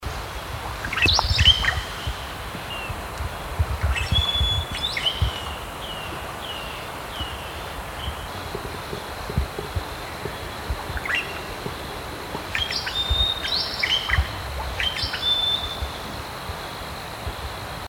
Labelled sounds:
Red-bellied Grackle (Hypopyrrhus pyrohypogaster)
- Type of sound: call
- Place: Risaralda: Fizebar, Retiro (near Medellín), Colombia
- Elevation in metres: 2300
- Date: 1994-06-13 06:45
- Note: Semi-humid secondary forest admixed with pasture. Ref.: NK LXXXA 317, 335, 342